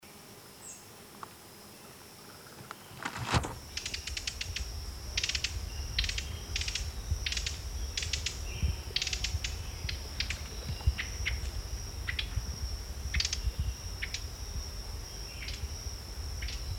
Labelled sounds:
Grey-breasted Wood Wren (Henicorhina leucophrys)
- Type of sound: call
- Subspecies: bangsi
- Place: Magdalena: San Lorenzo ridge, Sierra Nevada de Santa Marta, Colombia
- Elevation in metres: 1820
- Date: 2007-02-04 16:30